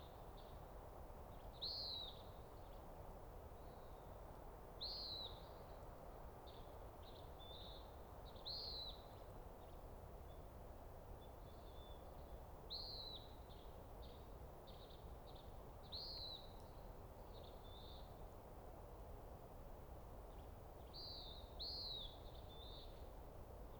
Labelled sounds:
Western Wood Pewee (Contopus sordidulus)
- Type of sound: call